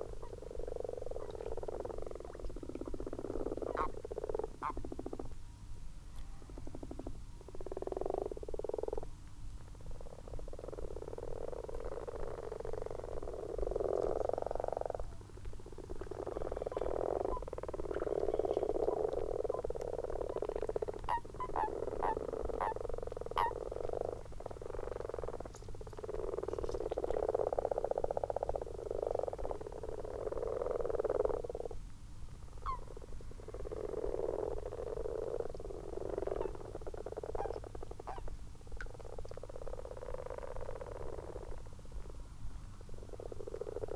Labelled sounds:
Common Frog (Rana temporaria)
- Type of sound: advertisement call